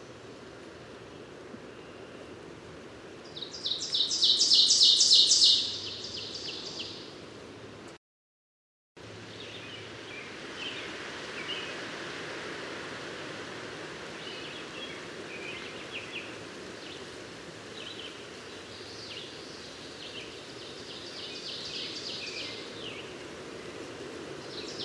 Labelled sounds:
Ovenbird (Seiurus aurocapilla)